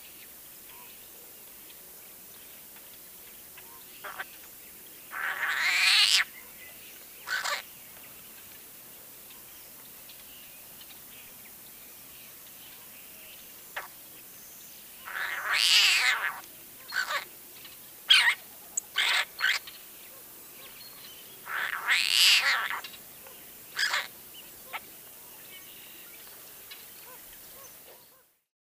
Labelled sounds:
Tricolored Blackbird (Agelaius tricolor)
- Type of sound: song